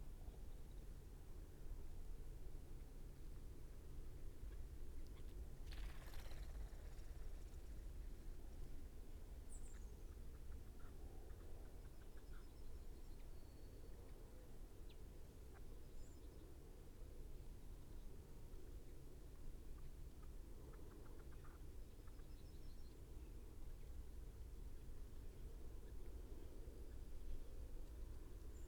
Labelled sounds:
Red-legged Partridge (Alectoris rufa)
- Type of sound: call, flight call
- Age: adult
- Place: Ryedale District, (near West Lutton), North Yorkshire, England, United Kingdom
- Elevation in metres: 90
- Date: 2019-08-05 08:18
- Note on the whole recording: Red-legged partridge wing beats ... call ... not filtered ... parabolic ... background noise